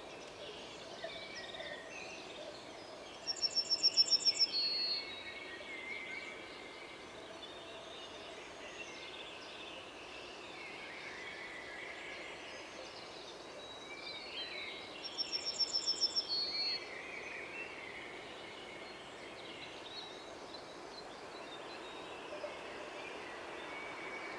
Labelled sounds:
Yellowhammer (Emberiza citrinella)
- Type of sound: song